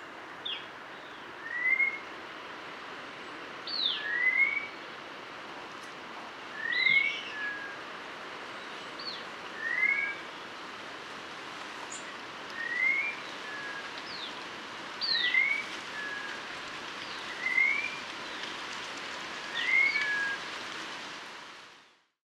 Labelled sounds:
Ruddy-capped Nightingale-Thrush (Catharus frantzii)
- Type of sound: call